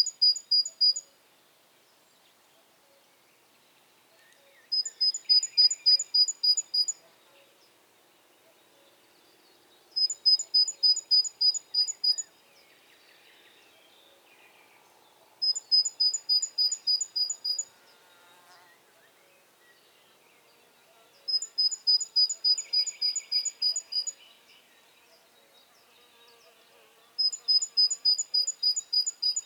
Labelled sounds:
Great Tit (Parus major)
- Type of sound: song